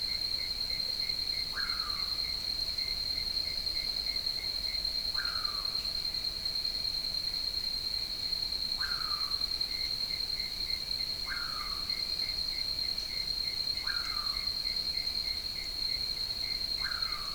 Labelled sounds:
Ocellated Poorwill (Nyctiphrynus ocellatus)
- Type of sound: song